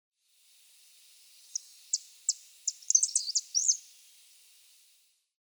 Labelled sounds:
Vaux's Swift (Chaetura vauxi)
- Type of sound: flight call
- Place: Glacier National Park (west side), Montana, United States
- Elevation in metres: 1000
- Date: 2011-06-01 11:43